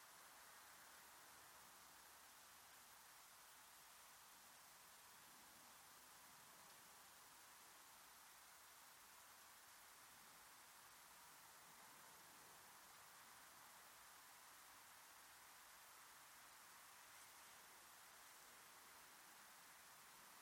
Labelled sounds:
Tawny Owl (Strix aluco)
- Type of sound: song